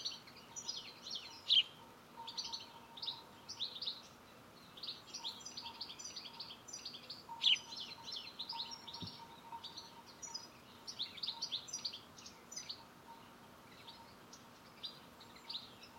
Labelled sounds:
House Sparrow (Passer domesticus)